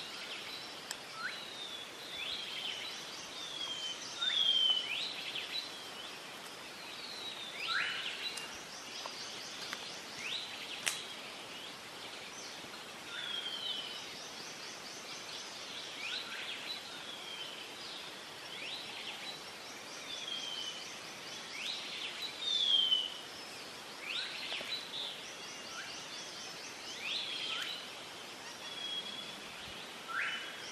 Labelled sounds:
Pale-browed Tinamou (Crypturellus transfasciatus)
- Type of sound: song